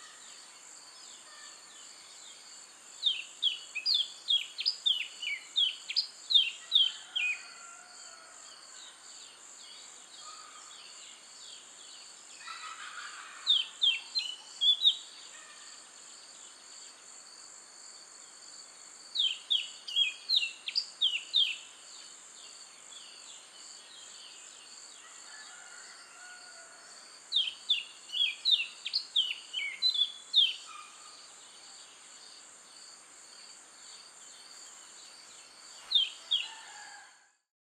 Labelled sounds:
Yellow-throated White-eye (Zosterops metcalfii)
- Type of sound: song